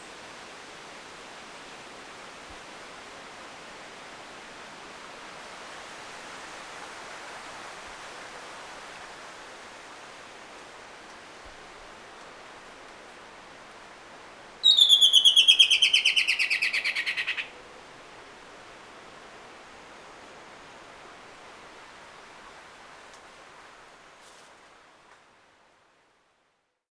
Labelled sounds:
White-bellied Antbird (Myrmeciza longipes)
- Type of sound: song